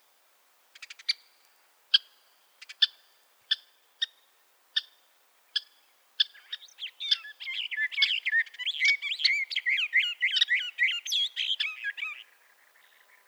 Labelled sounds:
Bendire's Thrasher (Toxostoma bendirei)
- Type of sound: song